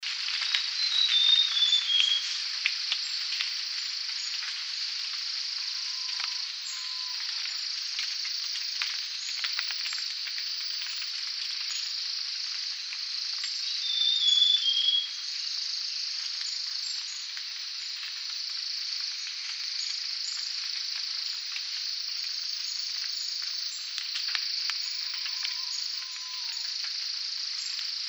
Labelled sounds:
Little Slaty Flycatcher (Ficedula basilanica)
- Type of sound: song
- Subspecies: samarensis
- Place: Trail to plateau, Samar National Park HQ, Eastern Visayas, Philippines
- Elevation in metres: 260
- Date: 2020-02-23 07:32